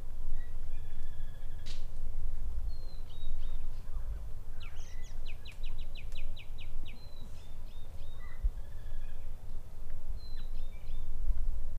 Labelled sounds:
White-winged Becard (Pachyramphus polychopterus)
- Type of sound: song